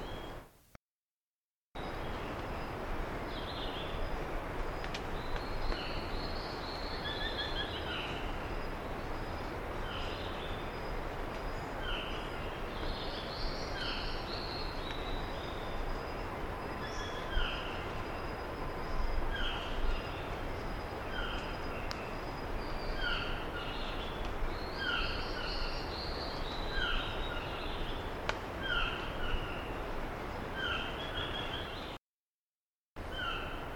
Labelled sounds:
Yellow-throated Toucan (Ramphastos ambiguus)
- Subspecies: swainsonii
- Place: Territorio Kofán, Ríos Rumiyaco-Rancheria cuenca alta, Colombia
- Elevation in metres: 1000
- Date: 1998-09-23